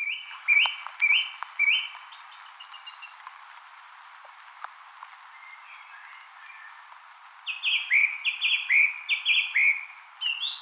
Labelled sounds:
Song Thrush (Turdus philomelos)
- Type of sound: song